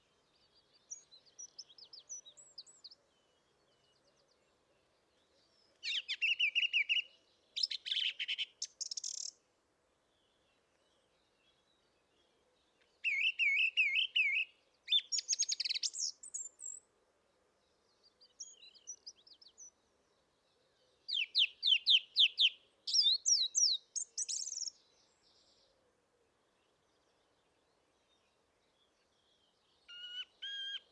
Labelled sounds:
Song Thrush (Turdus philomelos)